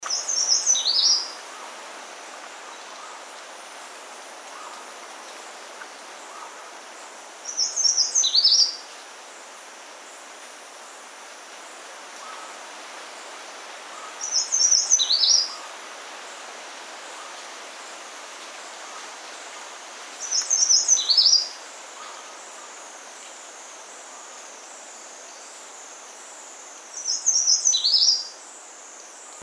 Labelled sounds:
Kloss's Leaf Warbler (Phylloscopus ogilviegranti)
- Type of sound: song
- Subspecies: klossi
- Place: east of Ho Tuyen Lam Lake, Dalat Plateau, Lam Ha District, Lâm Đồng, Vietnam
- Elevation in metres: 1650
- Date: 2014-03-08 10:25